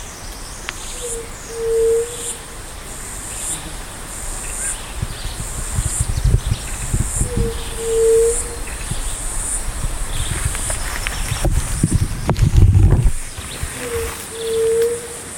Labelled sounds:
White-tipped Dove (Leptotila verreauxi)
- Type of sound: song
- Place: PP Urugua-i, Misiones, Argentina
- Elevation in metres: 320
- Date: 2018-12-02 12:00